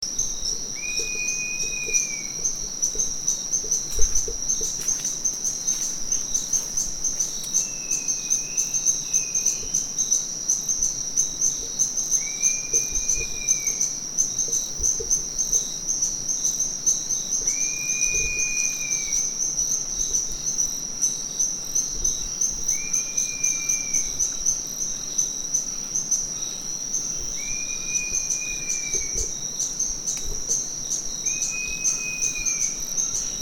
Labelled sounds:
Cinereous Mourner (Laniocera hypopyrra)
- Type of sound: call
- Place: RPPN Estação Veracel, Porto Seguro, Bahia, Brazil
- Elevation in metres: 90
- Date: 2015-08-21 07:00
- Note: FCF01486 - Fonoteca Casa da Floresta